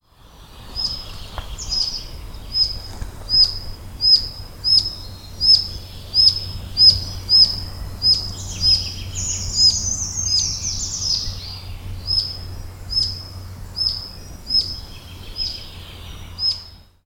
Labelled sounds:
Collared Flycatcher (Ficedula albicollis)
- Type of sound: call
- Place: Jezerce, Općina Plitvička Jezera, Lika-Senj County, Croatia
- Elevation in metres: 750
- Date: 2014-04-20 08:00